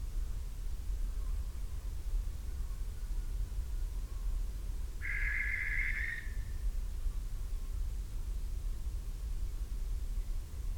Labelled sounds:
Western Barn Owl (Tyto alba)
- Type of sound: nocturnal flight call
- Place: Great Britain (near Walmer), Kent, England, United Kingdom
- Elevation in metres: 10
- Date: 2021-04-28 03:00
- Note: 3 calls in total (faint before and after flying over). In the recording only one call is captured